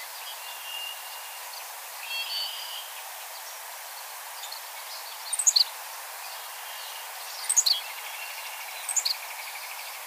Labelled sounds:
Henslow's Sparrow (Centronyx henslowii)
- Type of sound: song